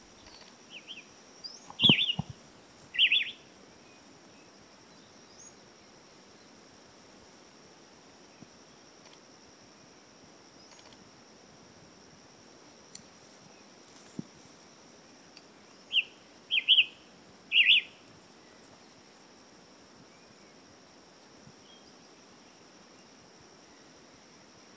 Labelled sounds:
Flame-colored Tanager (Piranga bidentata)
- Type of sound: song
- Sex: male
- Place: El Zapote, Nueva Segovia, Nicaragua
- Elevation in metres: 1600
- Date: 2018-05-14 12:30
- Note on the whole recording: Pine oak forest Recording noise filtered